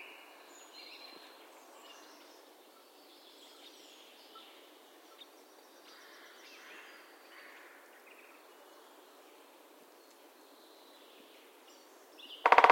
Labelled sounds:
Great Spotted Woodpecker (Dendrocopos major)
- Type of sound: drumming